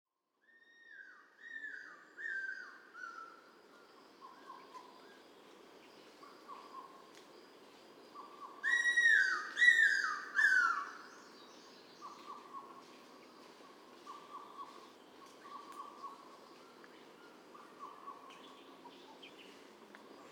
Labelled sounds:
Cuckoo Roller (Leptosomus discolor)
- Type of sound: song
- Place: Ranomafana trail, Ranomafana NP, Fianarantsoa Prov., Madagascar
- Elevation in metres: 1000
- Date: 2015-10-31 10:47